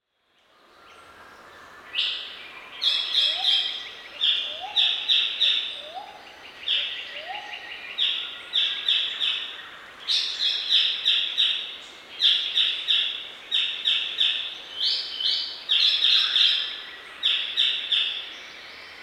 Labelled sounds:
Australian Logrunner (Orthonyx temminckii)
- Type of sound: call
- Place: Nightcap National Park (near Nightcap), New South Wales, Australia
- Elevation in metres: 460
- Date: 2015-05-29 07:00